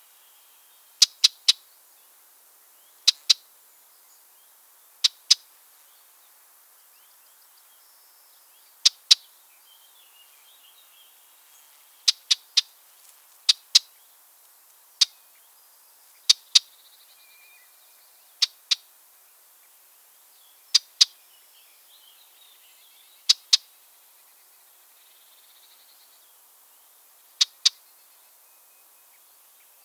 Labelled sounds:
Red-backed Shrike (Lanius collurio)